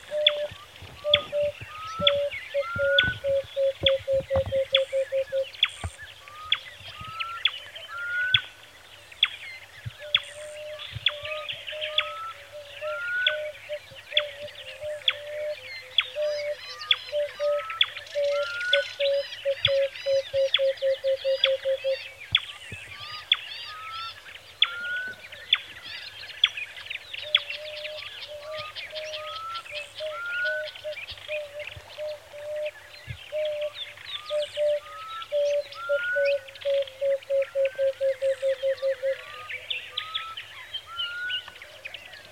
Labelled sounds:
Black Cuckoo (Cuculus clamosus)
- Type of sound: song
- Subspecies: clamosus
- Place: Usambara foothills, Mtae, Tanzania
- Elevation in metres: 750
- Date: 2011-12-01 06:30
- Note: H4n Rode videomic